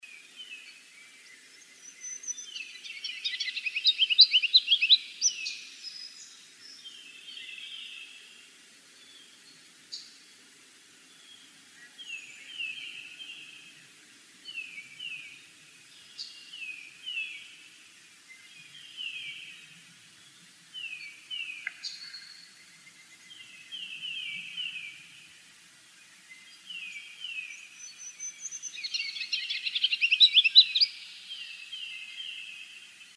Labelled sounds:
Ruby-crowned Kinglet (Corthylio calendula)
- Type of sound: song
- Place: Bald Mountain Park, South RA, Oakland County, MI, United States
- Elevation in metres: 280
- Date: 2016-04-17 07:30